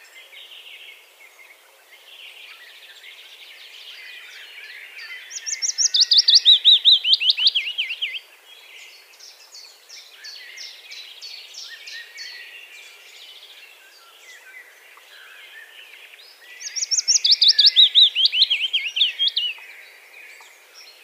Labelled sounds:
Willow Warbler (Phylloscopus trochilus)
- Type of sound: song